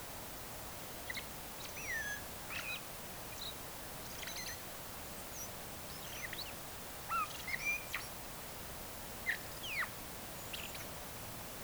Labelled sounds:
Common Blackbird (Turdus merula)